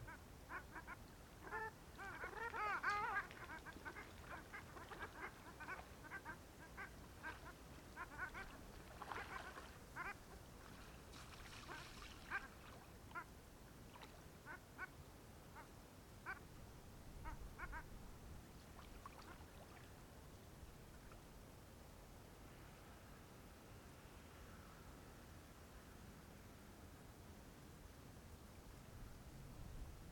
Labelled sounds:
Long-tailed Duck (Clangula hyemalis)
- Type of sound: call